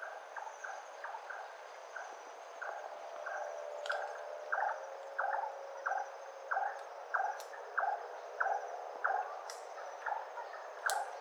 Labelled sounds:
Large-tailed Nightjar (Caprimulgus macrurus)
- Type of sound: song